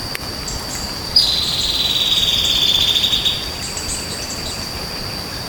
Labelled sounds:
Lesser Woodcreeper (Xiphorhynchus fuscus)
- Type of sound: call
- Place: PP Urugua-i, Misiones, Argentina
- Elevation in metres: 320
- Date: 2019-04-04 09:00